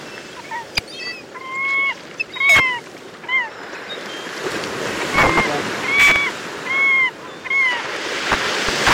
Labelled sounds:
Slaty-backed Gull (Larus schistisagus)
- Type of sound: call
- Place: Matsuho Port, Hokkaido Prefecture, Japan
- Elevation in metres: 0
- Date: 2015-01-22 12:30